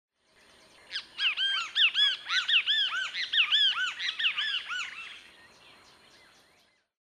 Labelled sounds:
Great Kiskadee (Pitangus sulphuratus)
- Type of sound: call
- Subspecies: texanus
- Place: Santa Ana National Wildlife Refuge, Texas, United States
- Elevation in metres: 30
- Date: 2015-05-12 12:57
- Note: calling pair